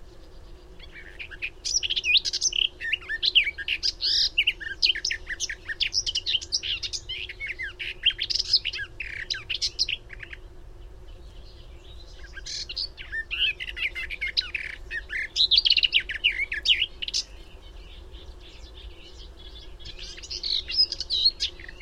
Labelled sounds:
Garden Warbler (Sylvia borin)